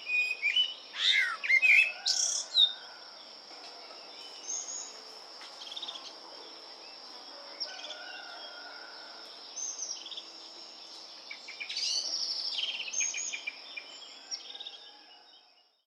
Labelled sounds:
Common Blackbird (Turdus merula)
- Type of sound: song